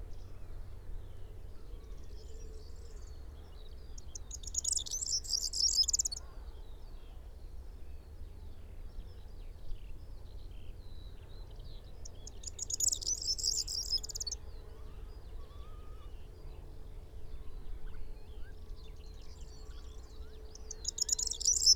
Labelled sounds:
Corn Bunting (Emberiza calandra)
- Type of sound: song